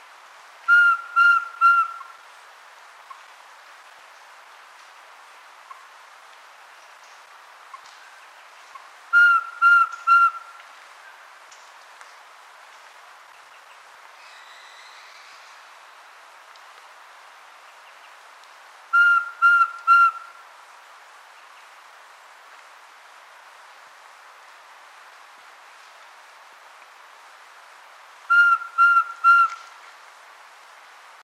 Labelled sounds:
East Brazilian Pygmy Owl (Glaucidium minutissimum)
- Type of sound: song